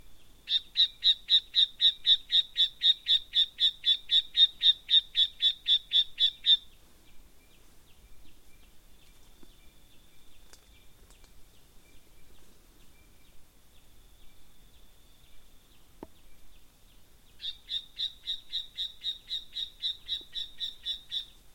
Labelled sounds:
Rwenzori Apalis (Oreolais ruwenzorii)
- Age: adult
- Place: Mgahinga National Park, Kisoro, Uganda
- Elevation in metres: 2400
- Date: 2005-11-23 09:00
- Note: No modification. On the trail towards Mt. Sabinyo, but no exact coordinates. Same bird as on XC704649